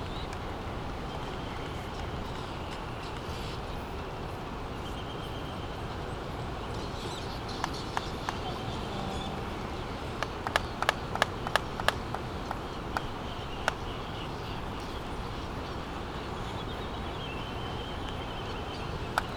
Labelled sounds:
Laysan Albatross (Phoebastria immutabilis)
- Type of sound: display